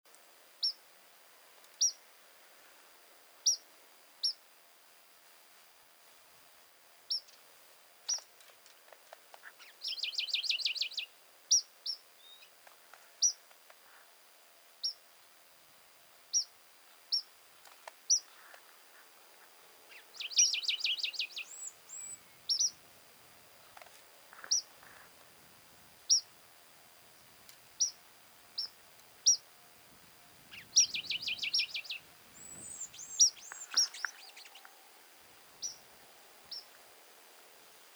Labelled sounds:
Vermilion Flycatcher (Pyrocephalus obscurus)
- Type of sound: call, song
- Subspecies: flammeus
- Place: San Bernardino National Wildlife Refuge, Cochise County, Arizona, United States
- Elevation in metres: 1100
- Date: 2010-03-05 08:05